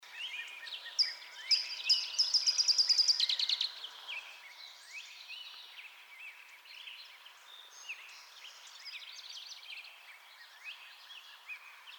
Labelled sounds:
California Towhee (Melozone crissalis)
- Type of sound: call, song
- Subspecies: crissalis
- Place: Sweetwater River, SDNWR, San Diego County, United States
- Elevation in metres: 100
- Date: 2001-05-13 06:30